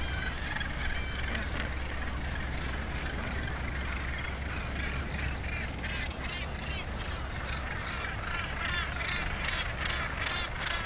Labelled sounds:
Northern Gannet (Morus bassanus)